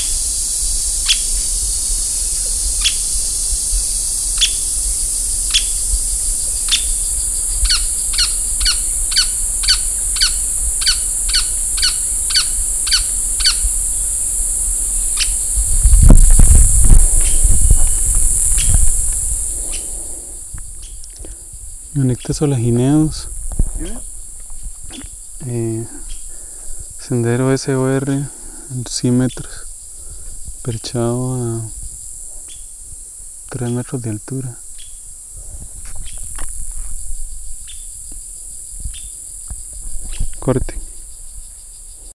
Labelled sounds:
Ochre-bellied Flycatcher (Mionectes oleagineus)
- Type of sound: song